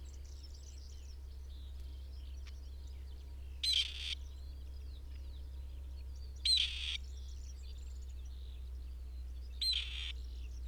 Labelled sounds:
Grey Partridge (Perdix perdix)